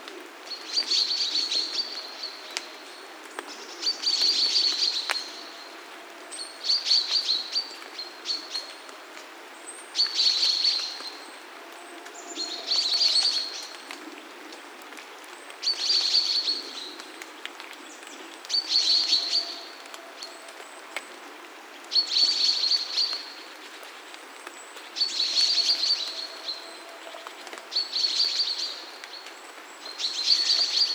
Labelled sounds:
Common Chaffinch (Fringilla coelebs)
- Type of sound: alarm call